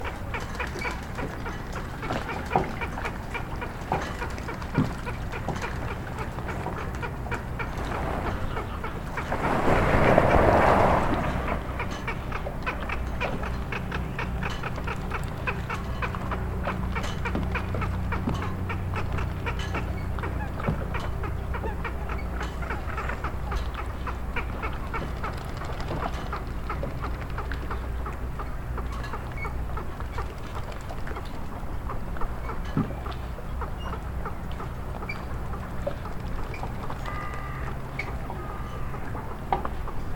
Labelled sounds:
Tufted Duck (Aythya fuligula)
- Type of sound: call
- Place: Bodman-Ludwigshafen, Freiburg, Baden-Württemberg, Germany
- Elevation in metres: 400
- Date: 2015-10-05 00:00
- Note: Time of day: afternoon